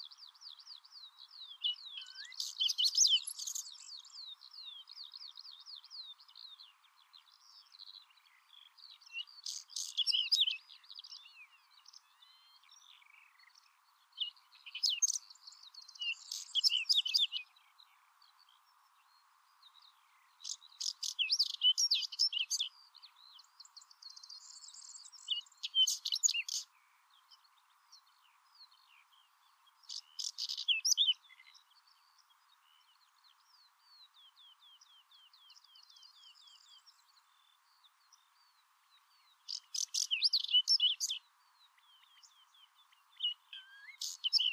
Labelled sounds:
Whinchat (Saxicola rubetra)
- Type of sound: song